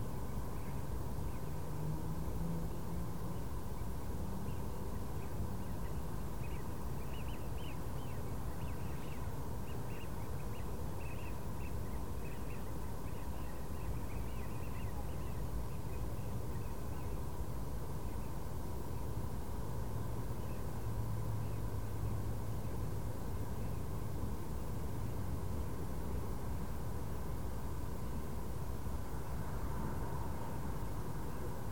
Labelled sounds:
Eurasian Wigeon (Mareca penelope)
- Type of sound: nocturnal flight call